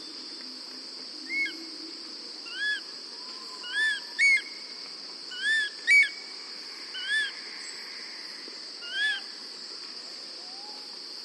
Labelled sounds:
Moluccan Goshawk (Accipiter henicogrammus)
- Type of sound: call
- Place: Maba, Kabupaten Halmahera Timur, Maluku Utara, Indonesia
- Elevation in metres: 500
- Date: 2017-07-09 08:00